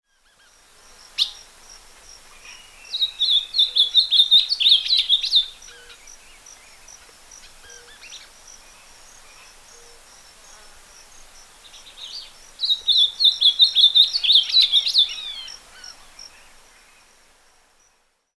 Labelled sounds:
Ultramarine Grosbeak (Cyanoloxia brissonii)
- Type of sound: canto
- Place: Carrasco - Chapada do Araripe, Brazil
- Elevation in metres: 920
- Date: 2019-03-16 07:10